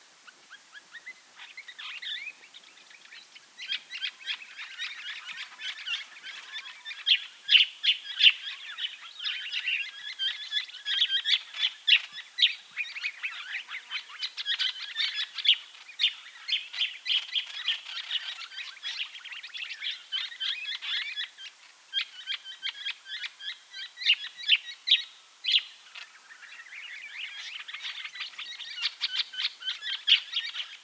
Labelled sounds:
White-browed Woodswallow (Artamus superciliosus)
- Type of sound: call, song
- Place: Euabalong, Cobar Shire Council, New South Wales, Australia
- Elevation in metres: 180
- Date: 2017-09-07 16:30
- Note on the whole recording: Flock of both perched and flying birds